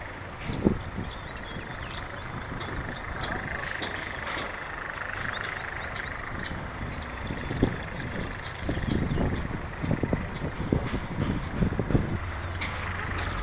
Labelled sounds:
Blue-and-white Swallow (Pygochelidon cyanoleuca)